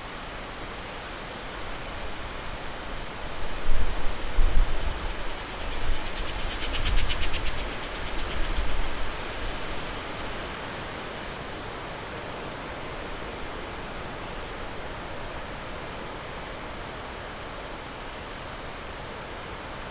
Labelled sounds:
American Redstart (Setophaga ruticilla)
- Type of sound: song